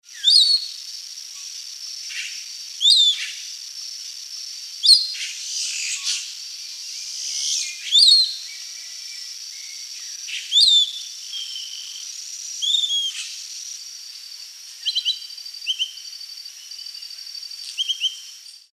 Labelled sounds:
Piratic Flycatcher (Legatus leucophaius)
- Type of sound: song
- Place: PP Cruce Caballero, Misiones, Argentina